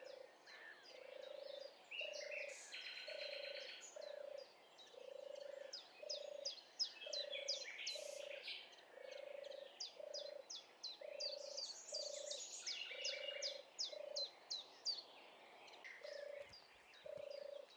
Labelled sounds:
European Turtle Dove (Streptopelia turtur)
- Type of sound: song
- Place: Bernissart, Hainaut, Région wallonne, Belgium
- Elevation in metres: 20
- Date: 2015-05-26 06:00